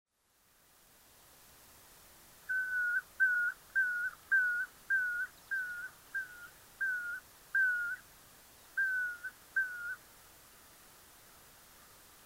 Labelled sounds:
Patagonian Tinamou (Tinamotis ingoufi)
- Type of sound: call, song
- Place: Calafate (alrededores), Santa Cruz, Argentina
- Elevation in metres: 250